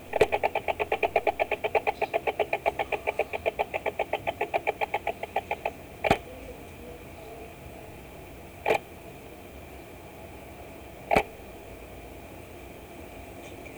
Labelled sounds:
Poecilimon martinae
- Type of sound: calling song, female song
- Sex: female, male
- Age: adult
- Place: Antalya, Cirali Olimpos (ca. 60 km ssw Antalya) (30° 28' E, 36° 24' N), elev. 10 m, coll. K.-G. Heller, location: loc_HEL00018, Turkey
- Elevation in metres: 10
- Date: 2000-06-01
- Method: studio recording
- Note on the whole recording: original filename: POMT0010.wav, original species name: P. m. martinae, ab hier mit M3 +Bat-detector, ab 390 ohne Batdetector; antwortet auf CH5451, z.T. mit Bat-Detektor Dateireihenfolge 7,8,k6,09,k7,10,k8,11,k9